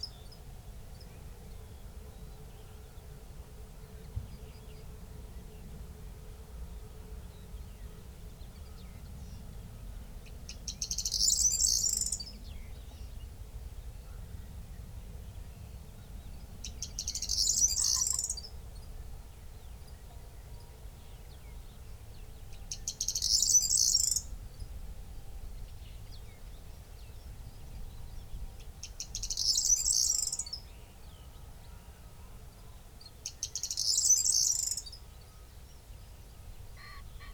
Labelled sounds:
Corn Bunting (Emberiza calandra)
- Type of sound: song